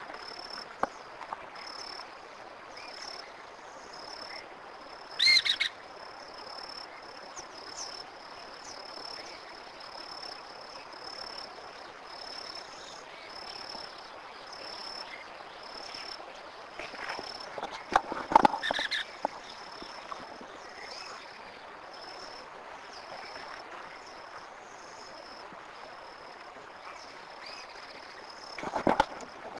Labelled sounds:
Cliff Flycatcher (Hirundinea ferruginea)
- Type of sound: song
- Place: San Isidro - Andes, Venezuela
- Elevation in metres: 1500